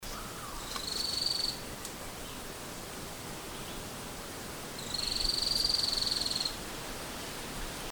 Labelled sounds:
Streak-capped Antwren (Terenura maculata)
- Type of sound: call
- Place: Intervales State Park. Residential area, Brazil
- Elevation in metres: 850
- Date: 2014-01-08 12:00